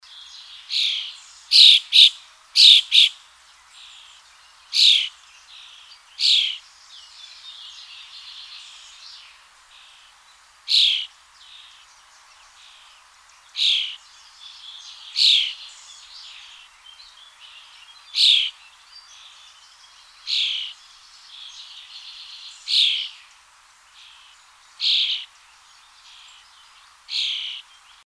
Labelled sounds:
Common Starling (Sturnus vulgaris)
- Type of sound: begging call
- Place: Ammersee-Ammer River mouth trails, Oberbayern, Bayern, Germany
- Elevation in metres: 550
- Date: 2017-06-08 08:00
- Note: Seen calling from inside nest hole. Editing: High-pass filter, cutoff frequency 1kHz, some amplification. Equipment: Olympus WS-822 digital recorder with Audio-technica ATR 6550 shotgun